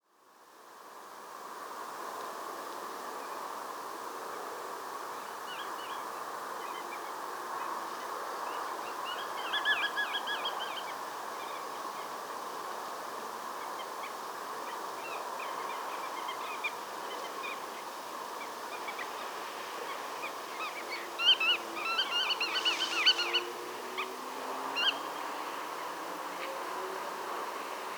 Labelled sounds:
Black-tailed Godwit (Limosa limosa)
- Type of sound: nocturnal flight call, song
- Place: Hampden Park, East Sussex, United Kingdom
- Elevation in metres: 20
- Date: 2024-04-21 01:00